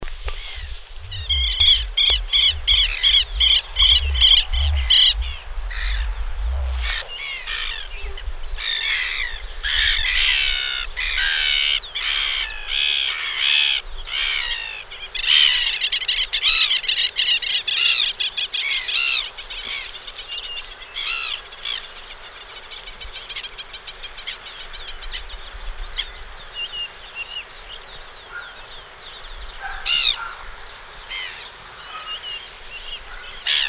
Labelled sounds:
Brown-hooded Gull (Chroicocephalus maculipennis)
- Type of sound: alarm call, call
- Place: Ushuaia port, Ushuaia, Tierra del Fuego, Argentina
- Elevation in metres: 10
- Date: 2005-01-07 09:00